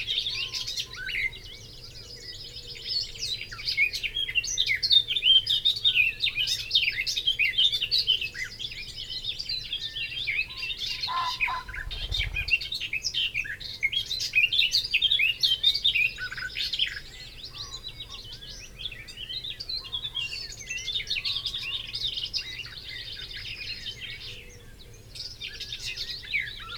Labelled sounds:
Garden Warbler (Sylvia borin)
- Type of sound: song